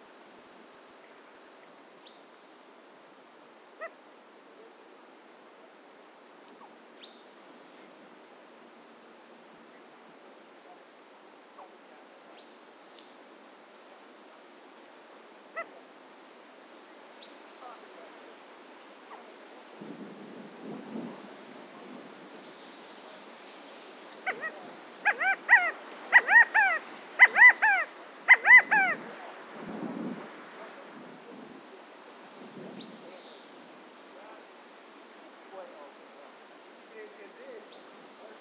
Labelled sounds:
California Quail (Callipepla californica)